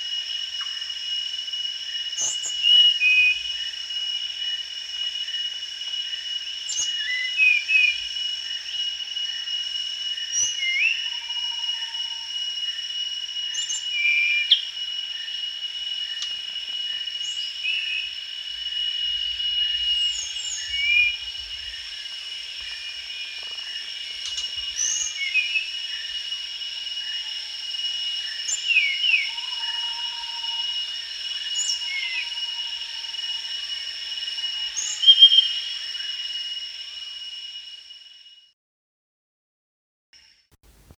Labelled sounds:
Sunda Blue Flycatcher (Cyornis caerulatus)
- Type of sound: song